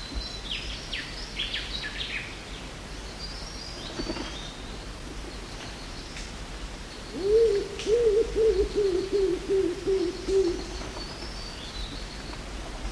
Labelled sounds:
Pink-headed Imperial Pigeon (Ducula rosacea)
- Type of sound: song